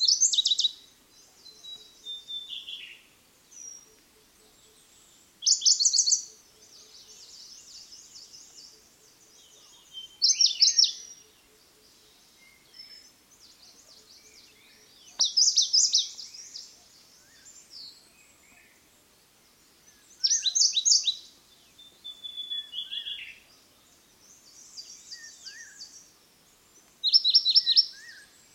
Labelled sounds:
Green-crowned Warbler (Phylloscopus burkii)
- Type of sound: song